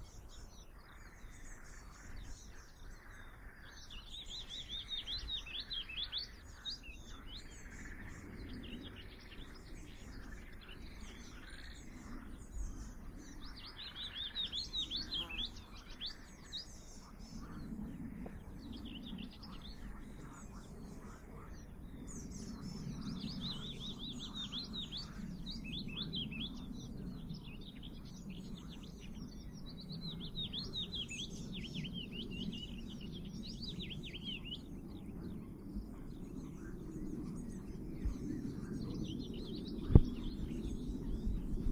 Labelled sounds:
Willow Warbler (Phylloscopus trochilus)
- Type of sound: song